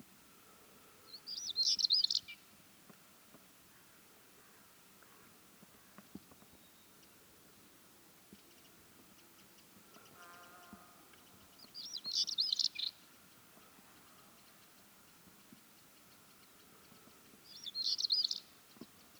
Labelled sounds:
European Stonechat (Saxicola rubicola)
- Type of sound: song
- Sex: male
- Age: adult
- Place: O Baixo Miño (near A Estibada), Pontevedra, Galicia, Spain
- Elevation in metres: 650
- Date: 2024-03-19 13:00